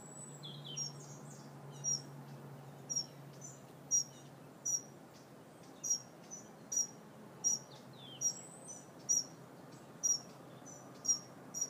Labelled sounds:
Dunnock (Prunella modularis)
- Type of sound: call